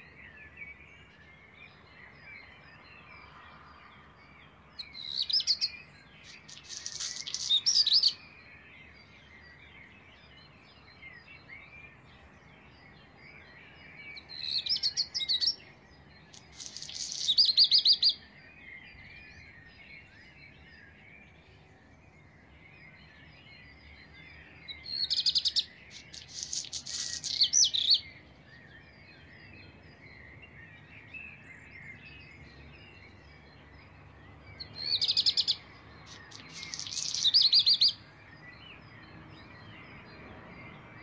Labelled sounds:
Black Redstart (Phoenicurus ochruros)
- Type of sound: song